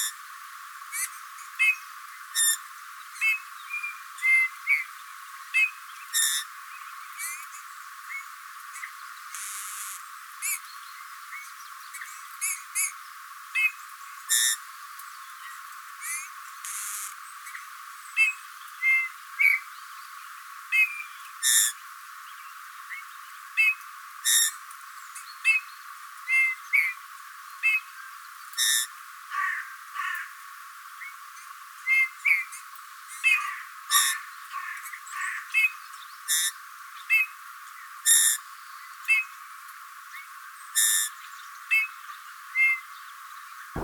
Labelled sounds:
Eurasian Bullfinch (Pyrrhula pyrrhula)
- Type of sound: song